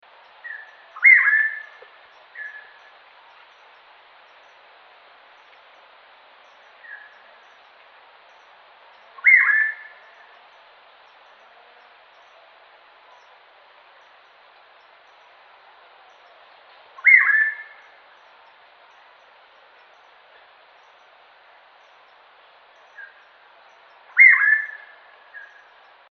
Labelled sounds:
Bar-bellied Pitta (Hydrornis elliotii)
- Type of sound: song
- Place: Cát Tiên National Park, Vietnam
- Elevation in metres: 140
- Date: 2010-03-05